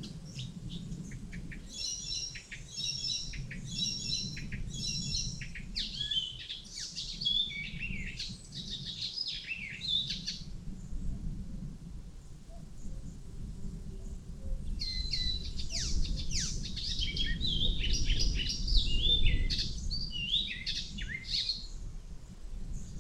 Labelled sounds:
Icterine Warbler (Hippolais icterina)
- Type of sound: song